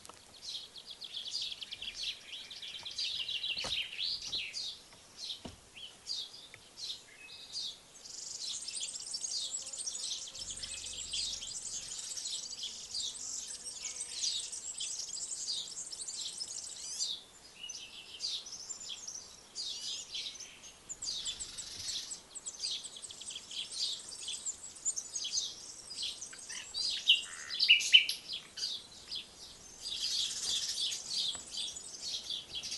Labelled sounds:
House Sparrow (Passer domesticus)